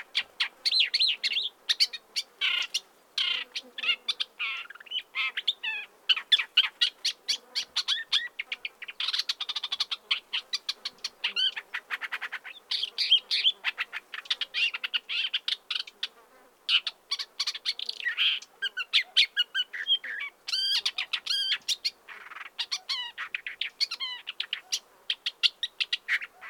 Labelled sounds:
Isabelline Shrike (Lanius isabellinus)
- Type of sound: song